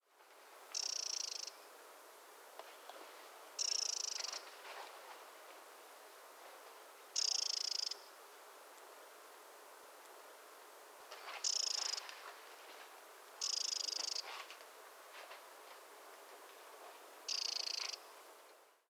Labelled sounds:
Spectacled Warbler (Curruca conspicillata)
- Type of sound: alarm call
- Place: Tenerife (near Arona), Santa Cruz de Tenerife, Canarias, Spain
- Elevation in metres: 40
- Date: 2016-02-15 10:00